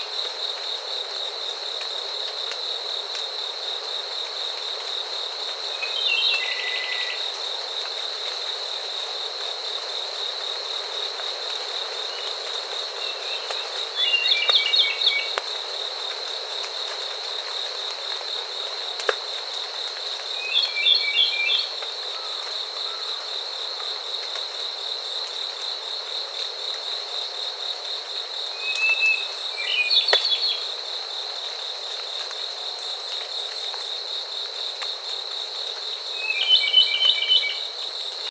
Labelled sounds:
Ryukyu Robin (Larvivora komadori)
- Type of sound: song